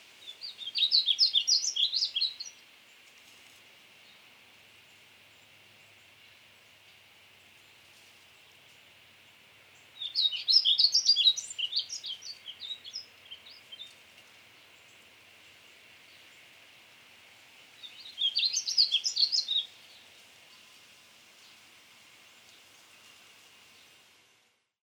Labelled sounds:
Painted Bunting (Passerina ciris)